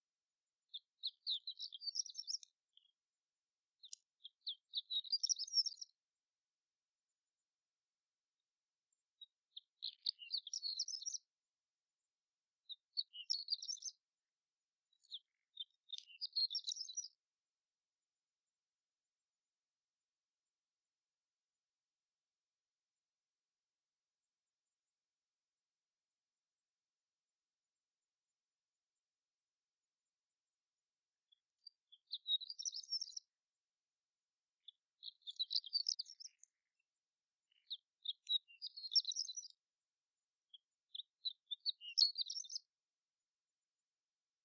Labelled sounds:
Horned Lark (Eremophila alpestris)
- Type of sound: song